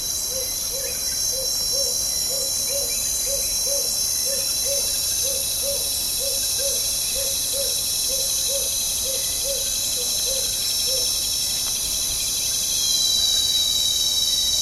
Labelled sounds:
Narina Trogon (Apaloderma narina)
- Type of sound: song